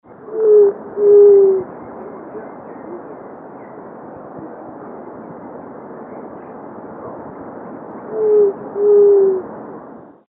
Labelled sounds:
White-tipped Dove (Leptotila verreauxi)
- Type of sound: song
- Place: Reserva Costanera Sur, Buenos Aires, Argentina